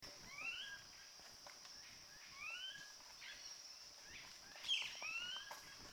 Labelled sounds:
Clay-colored Thrush (Turdus grayi)
- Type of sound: call
- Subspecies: grayi
- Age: adult
- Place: Camino a Miguel Aguilar, Mexico
- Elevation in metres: 650
- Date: 2021-10-09 08:30